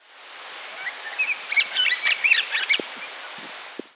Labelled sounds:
Australian Ringneck (Barnardius zonarius)
- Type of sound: song
- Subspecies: barnardi
- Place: Wyperfeld National Park (near Yaapeet), Victoria, Australia
- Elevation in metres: 80
- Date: 2014-10-11 08:00